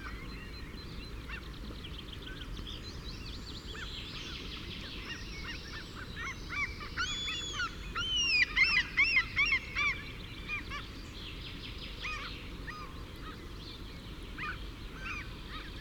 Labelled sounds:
Common Gull (Larus canus)